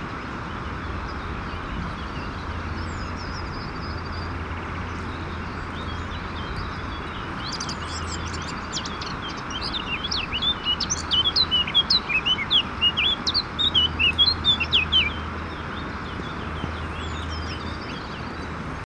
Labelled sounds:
Eurasian Blackcap (Sylvia atricapilla)
- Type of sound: song